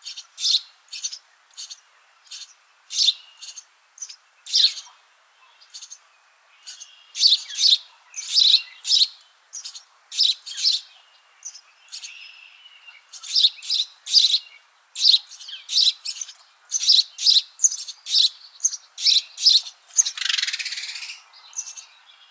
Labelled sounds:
House Sparrow (Passer domesticus)